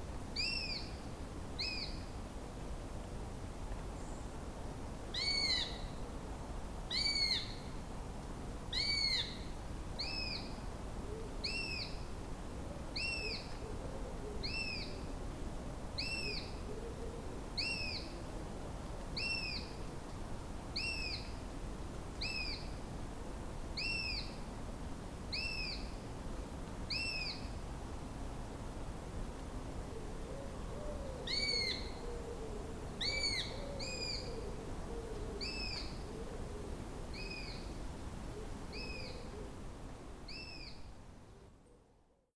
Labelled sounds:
Eurasian Sparrowhawk (Accipiter nisus)
- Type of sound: call